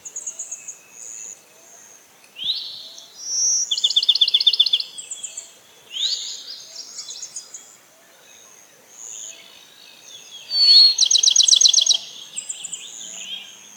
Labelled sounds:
Bachman's Sparrow (Peucaea aestivalis)
- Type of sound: song
- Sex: male
- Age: adult
- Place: Mayo, Lafayette County, Florida, United States
- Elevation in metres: 10
- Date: 2020-05-24 08:00
- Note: Bird was singing in known breeding area of Slash Pine (Pinus elliotii) which is well maintained by frequent prescribed fire yielding open, grassy understory interspersed with some limited shrub understory. Noise reduction was applied in Audacity